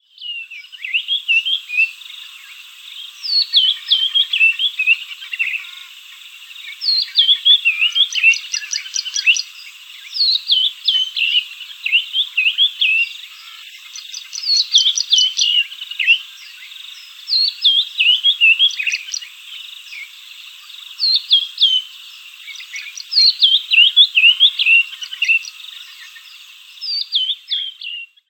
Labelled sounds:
White-browed Scrub Robin (Cercotrichas leucophrys)
- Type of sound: song
- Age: adult
- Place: City of Matlosana (near Klerksdorp), Southern DC, North West, South Africa
- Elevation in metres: 1400
- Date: 2021-01-20 06:00
- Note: Calling from thorn trees on side of hill